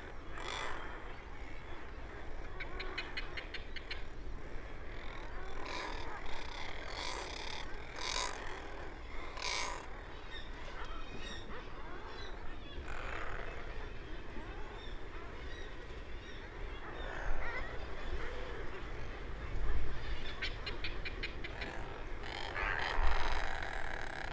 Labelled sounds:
Razorbill (Alca torda)
- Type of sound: call